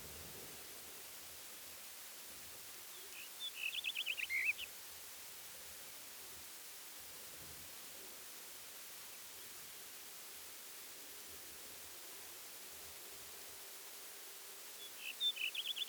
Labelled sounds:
Common Rock Thrush (Monticola saxatilis)